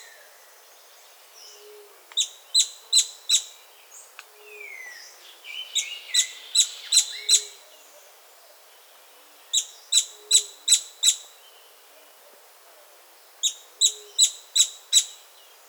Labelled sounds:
Streak-capped Treehunter (Thripadectes virgaticeps)
- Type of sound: song